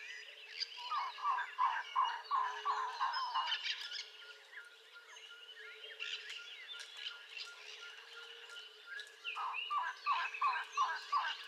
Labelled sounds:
Elegant Trogon (Trogon elegans)
- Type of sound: song